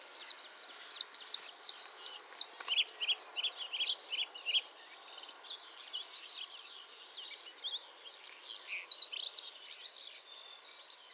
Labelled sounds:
Bluethroat (Luscinia svecica)
- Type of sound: song
- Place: Faye-sur-Ardin, Deux-Sèvres, Nouvelle-Aquitaine, France
- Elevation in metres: 60
- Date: 2019-05-04 20:30